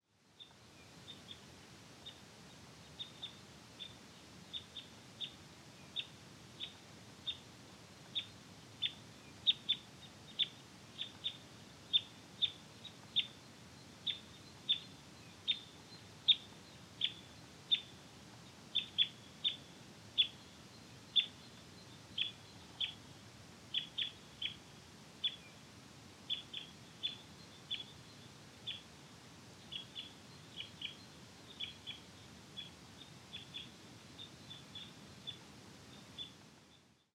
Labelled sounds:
Parrot Crossbill (Loxia pytyopsittacus)
- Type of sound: flight call, song
- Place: Bullmark, Umeå Municipality, Västerbotten County, Sweden
- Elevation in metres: 70
- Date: 2024-03-09 12:00